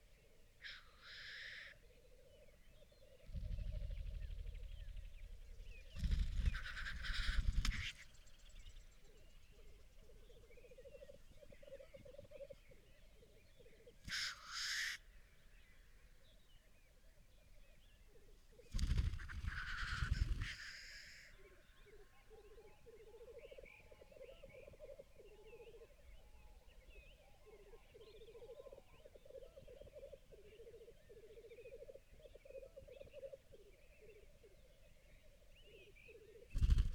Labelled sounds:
Black Grouse (Lyrurus tetrix)